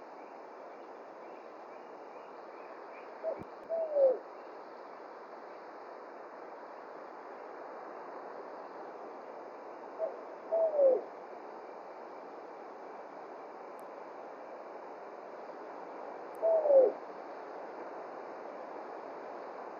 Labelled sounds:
Northern White-faced Owl (Ptilopsis leucotis)
- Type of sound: song